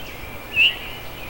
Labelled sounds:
Veery (Catharus fuscescens)
- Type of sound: call
- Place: Michigan, Port Huron SGA, United States
- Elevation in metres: 210
- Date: 2007-05-20